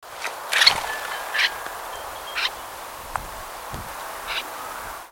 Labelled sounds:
Common Snipe (Gallinago gallinago)
- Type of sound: call
- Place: Send, Surrey, England, United Kingdom
- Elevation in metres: 20